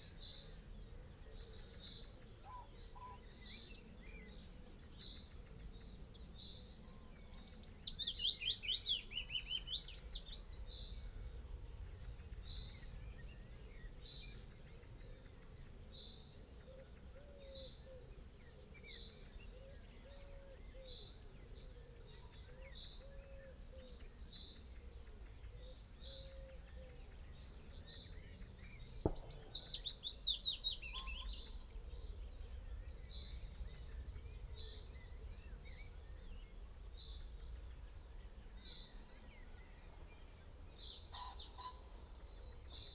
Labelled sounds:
Willow Warbler (Phylloscopus trochilus)
- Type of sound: song